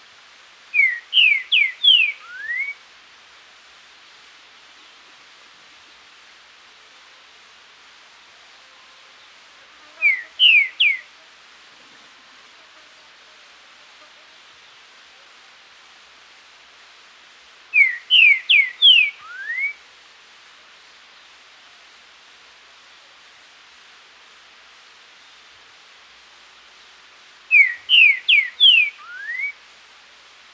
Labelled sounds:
Green-winged Saltator (Saltator similis)
- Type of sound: song